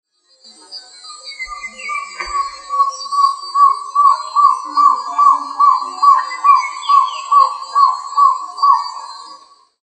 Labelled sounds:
Choco Trogon (Trogon comptus)
- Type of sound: song
- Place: Lower Valle de Anchicaya, off Valle del Cauca, Colombia
- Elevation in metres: 600
- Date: 2020-01-20 17:00